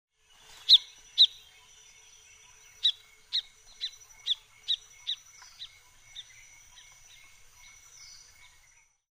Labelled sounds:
Superb Sunbird (Cinnyris superbus)
- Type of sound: call
- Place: Atewa Range, Sagyimase, Ghana
- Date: 2022-03-11 07:30